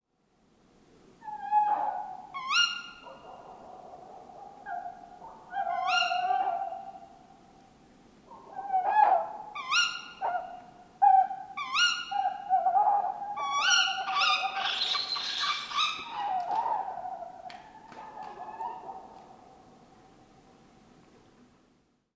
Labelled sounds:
Tawny Owl (Strix aluco)
- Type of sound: call
- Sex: female, male
- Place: Meoma, Peipsiääre Parish, Tartu maakond, Estonia
- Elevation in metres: 70
- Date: 2022-03-13 05:00
- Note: Unattended recording from 12 March 7 PM until 13 March 7 AM. The pair of Tawny Owls was vocally active at this particular location from 6:30 PM until 11 PM and started active calling again in the morning from 5 AM. First calls in the morning were apparently courting calls (and leading to copulation, based on audio recording)